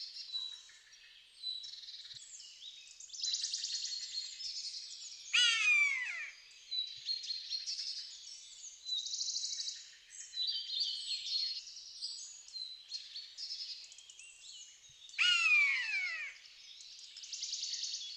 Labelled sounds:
Common Buzzard (Buteo buteo)
- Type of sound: call